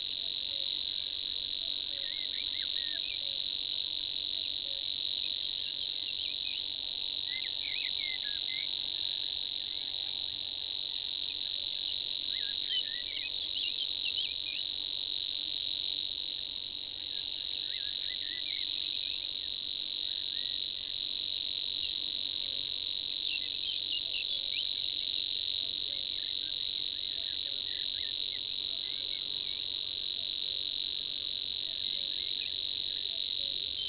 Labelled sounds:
Savi's Warbler (Locustella luscinioides)
- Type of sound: song